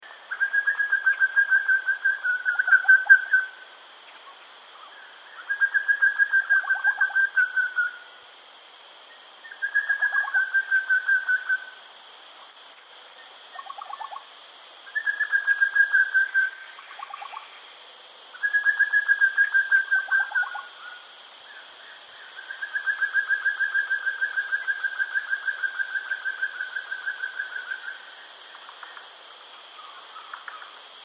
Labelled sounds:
Rufous Vanga (Schetba rufa)
- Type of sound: call
- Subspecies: occidentalis
- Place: Ampijoroa Station, Ankarafonsika NP, Mahajanga Prov., Madagascar
- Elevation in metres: 166
- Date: 2010-11-23 6:39